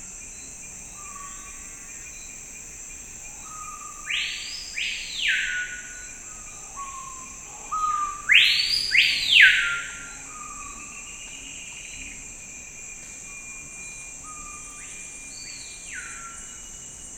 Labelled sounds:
Screaming Piha (Lipaugus vociferans)
- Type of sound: song